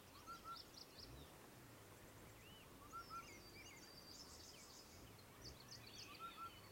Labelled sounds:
Streak-breasted Scimitar Babbler (Pomatorhinus ruficollis)
- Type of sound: call
- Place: Tsundang village, Kiphire, Nagaland, India
- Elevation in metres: 2500
- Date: 2015-04-03 07:20